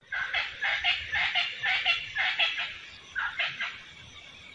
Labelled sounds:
Hildebrandt's Spurfowl (Pternistis hildebrandti)
- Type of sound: call
- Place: Mandegee farm, oloitoktok, Kenya
- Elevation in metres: 1500
- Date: 2021-03-20 18:46